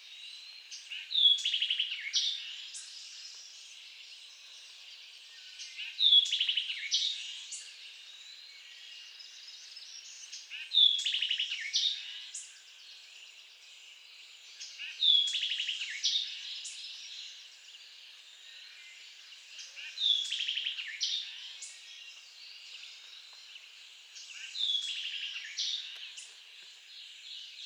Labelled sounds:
White-eyed Vireo (Vireo griseus)
- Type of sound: dawn song